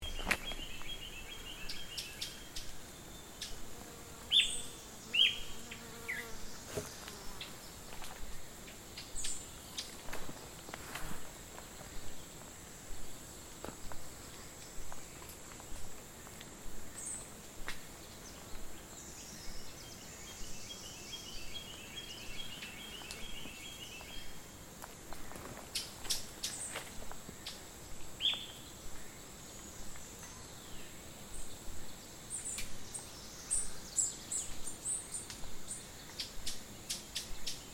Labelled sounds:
Grey Longbill (Macrosphenus concolor)
- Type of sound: song
- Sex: male
- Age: adult
- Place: Lobeke National park, in the trail to Gran savanna, Cameroon
- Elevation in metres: 440
- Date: 2019-03-14 11:00
- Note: Heard on forest interior near the ground, maybe taking part of a miyed flock, because I observed other insectivorous species near. Recording distance was 10 meters